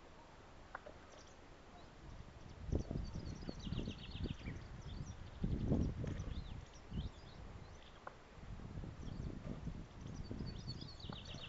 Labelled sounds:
White Wagtail (Motacilla alba)
- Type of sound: song